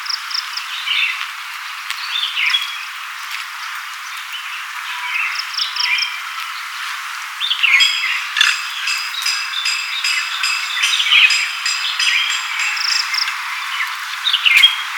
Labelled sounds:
Red-whiskered Bulbul (Pycnonotus jocosus)
- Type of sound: song
- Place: Shoal Bay 19, Andaman and Nicobar Islands, India
- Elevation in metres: 3
- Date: 2022-03-23